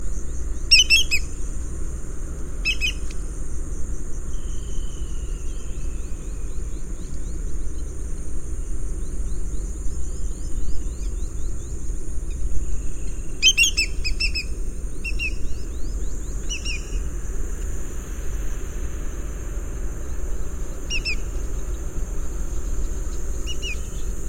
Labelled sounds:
Greater Yellowlegs (Tringa melanoleuca)
- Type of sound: flight call
- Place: Minatitlan, refineria de SAnta Alejandrina, Veracruz, Mexico
- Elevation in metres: 40
- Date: 2013-09-03 09:00